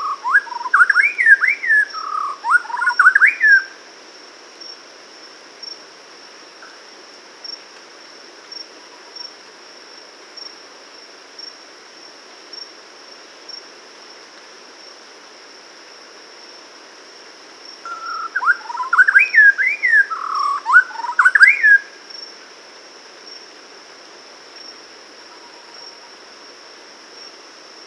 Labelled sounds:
White-crowned Shama (Copsychus stricklandii)
- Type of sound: song